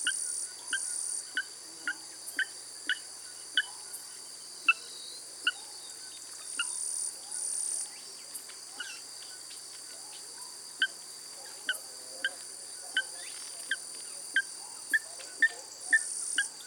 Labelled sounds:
Paint-billed Crake (Neocrex erythrops)
- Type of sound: song